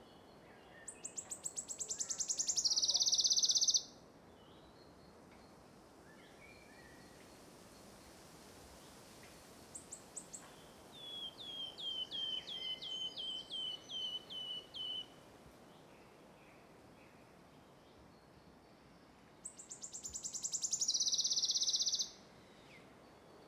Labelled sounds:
Wood Warbler (Phylloscopus sibilatrix)
- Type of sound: song
- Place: Schoorl, Bergen, Noord-Holland, Netherlands
- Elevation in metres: 10
- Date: 2021-05-28 9:00
- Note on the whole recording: loofbos, duinen, lichte regen